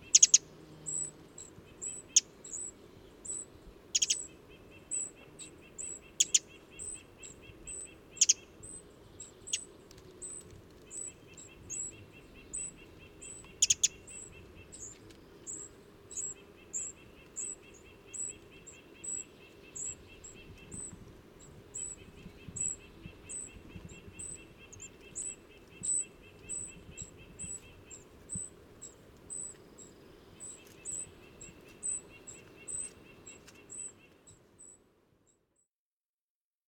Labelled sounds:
Pacific Wren (Troglodytes pacificus)
- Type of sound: call